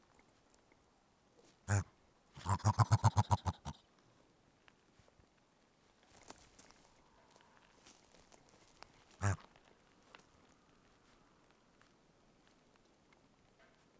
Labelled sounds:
Dusky Grouse (Dendragapus obscurus)
- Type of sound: call